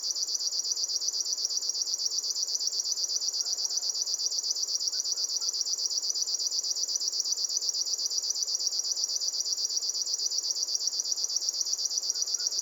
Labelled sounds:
River Warbler (Locustella fluviatilis)
- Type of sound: song